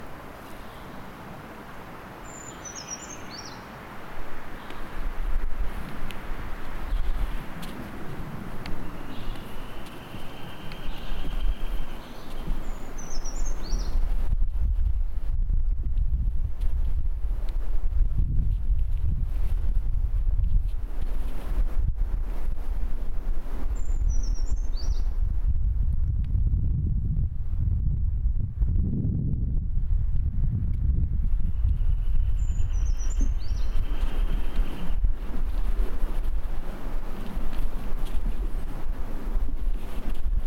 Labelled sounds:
Brown Creeper (Certhia americana)
- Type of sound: song
- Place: Sharon, Norfolk County, Massachusetts, United States
- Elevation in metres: 140
- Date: 2018-04-01 07:00
- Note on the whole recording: Lots of wind noise and some handling noise